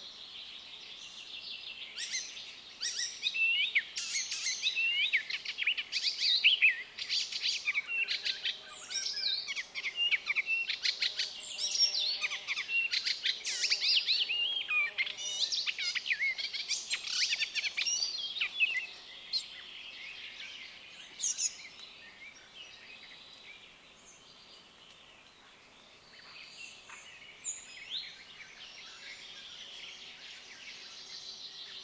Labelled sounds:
Icterine Warbler (Hippolais icterina)
- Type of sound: song